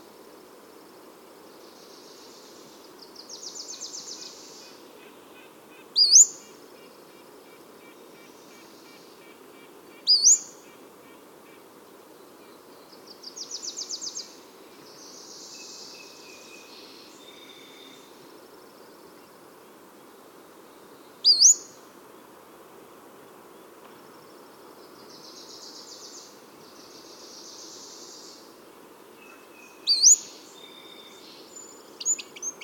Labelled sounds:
Pacific-slope Flycatcher (Empidonax difficilis)
- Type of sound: call